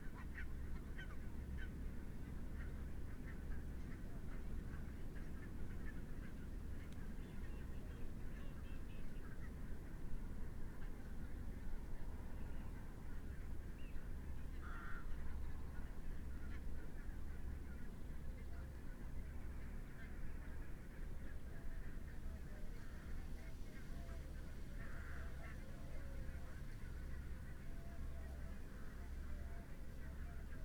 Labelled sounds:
Barnacle Goose (Branta leucopsis)